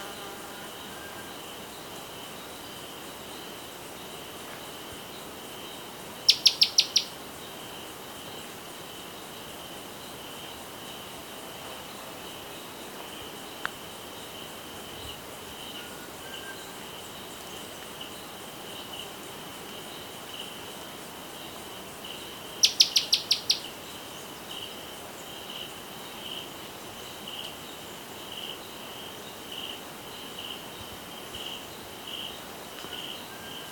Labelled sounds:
Olive Tufted Flycatcher (Mitrephanes olivaceus)
- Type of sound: call